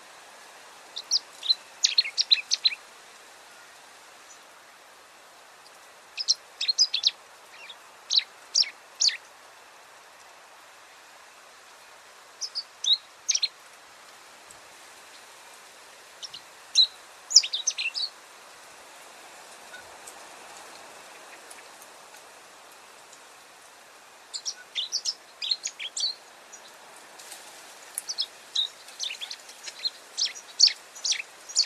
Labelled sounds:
Cetti's Warbler (Cettia cetti)
- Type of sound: song